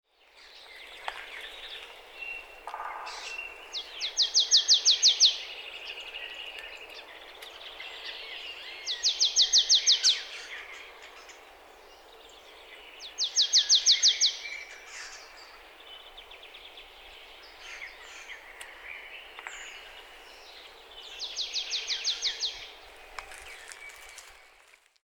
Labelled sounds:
Marsh Tit (Poecile palustris)
- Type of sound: song
- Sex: male
- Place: Gmina Dzierzgowo (near Szumsk), mławski, mazowieckie, Poland
- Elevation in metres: 170
- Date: 2016-04-05 08:00